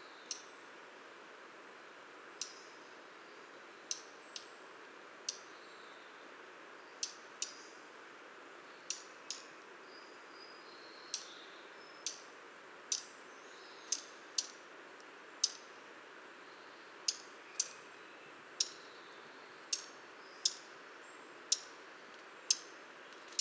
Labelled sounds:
Dark-eyed Junco (Junco hyemalis)
- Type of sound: call